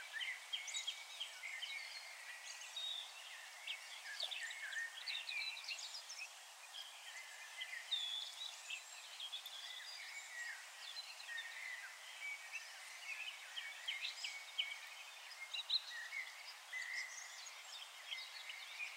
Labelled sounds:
Common Blackbird (Turdus merula)
- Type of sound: song